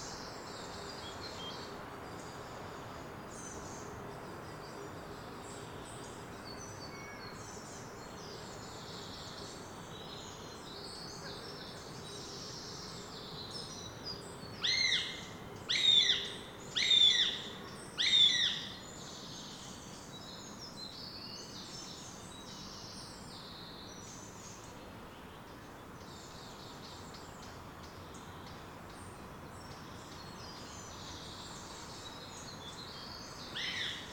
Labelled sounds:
Northern Goshawk (Accipiter gentilis)